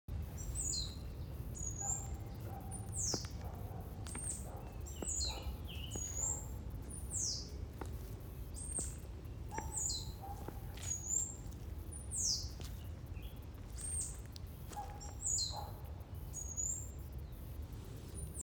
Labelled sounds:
Grey-browed Brushfinch (Arremon assimilis)
- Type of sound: song
- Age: adult
- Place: Paradero de Buses Sotrandes y Cootrasuba (near Bogotá), Bogotá, Colombia
- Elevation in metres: 2500
- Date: 2021-07-29 06:30
- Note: Se evidencia a la especie en matorral